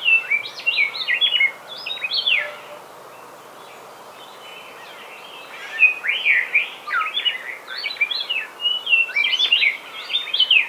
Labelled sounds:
Spot-breasted Wren (Pheugopedius maculipectus)
- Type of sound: song